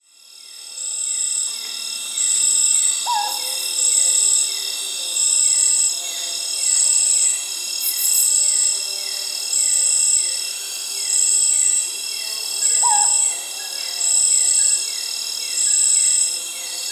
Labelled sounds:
Sunda Scops Owl (Otus lempiji)
- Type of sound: song
- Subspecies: lempiji
- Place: Jenut Muda, Taman Negara Pahang, Malaysia
- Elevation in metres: 80
- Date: 2023-08-28 08:00